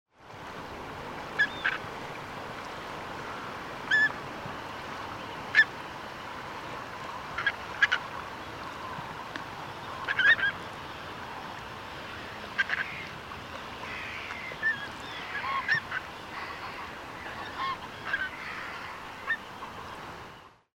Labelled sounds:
Eurasian Curlew (Numenius arquata)
- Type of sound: call
- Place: Flauwerse Inlagen, Zeeland, Netherlands
- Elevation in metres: 0
- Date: 2020-07-16 22:00
- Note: Contact calls within a group in flight towards their roost